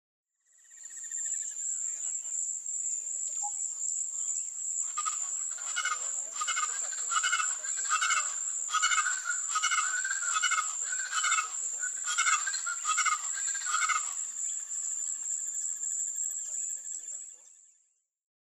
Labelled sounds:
Speckled Chachalaca (Ortalis guttata)
- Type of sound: call, song
- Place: La Palestina, Villagarzón, Putumayo, Colombia
- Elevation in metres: 340
- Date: 2017-11-14 08:40